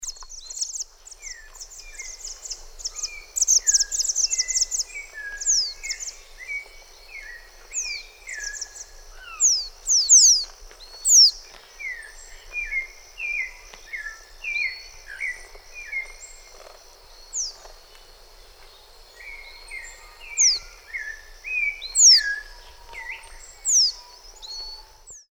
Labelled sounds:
Blue-and-white Swallow (Pygochelidon cyanoleuca)
- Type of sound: alarm call, flight call
- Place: Puntarenas, Costa Rica
- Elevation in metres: 1400
- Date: 2013-05-30 15:02